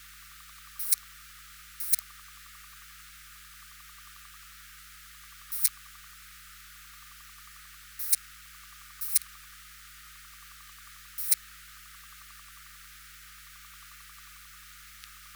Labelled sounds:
Elegant Bright Bush-cricket (Poecilimon elegans)
- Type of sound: calling song